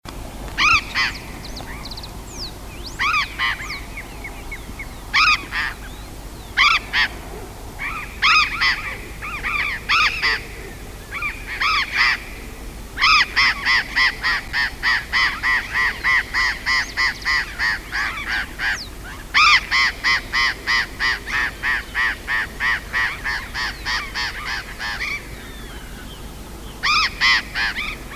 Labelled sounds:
Burrowing Parrot (Cyanoliseus patagonus)
- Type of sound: call
- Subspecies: andinus
- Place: Tucumán: Quilmes road, Argentina
- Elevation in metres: 1777
- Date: 2019-11-05 07:32
- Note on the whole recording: pair perched and taking off. Lone male was perched on wire, calling, at take-off presumed female appeared from vegetation below him and gave different calls in flight